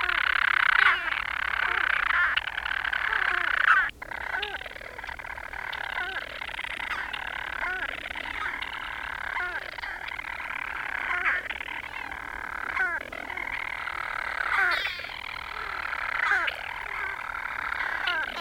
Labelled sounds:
European Storm Petrel (Hydrobates pelagicus)